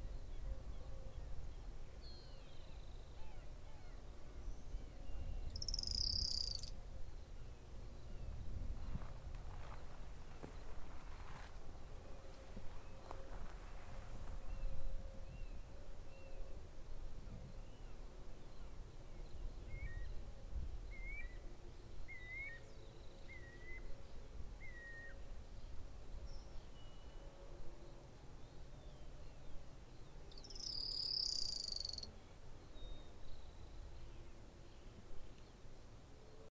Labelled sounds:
Short-billed Canastero (Asthenes baeri)
- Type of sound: song